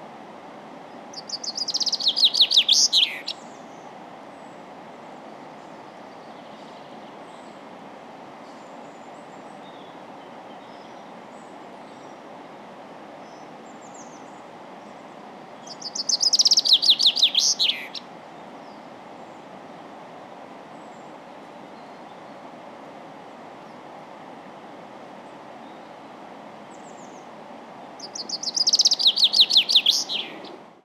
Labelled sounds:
Common Chaffinch (Fringilla coelebs)
- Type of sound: song